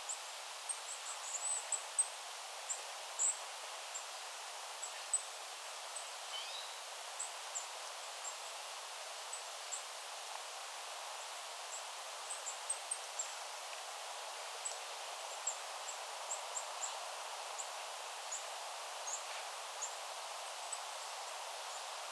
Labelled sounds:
Goldcrest (Regulus regulus)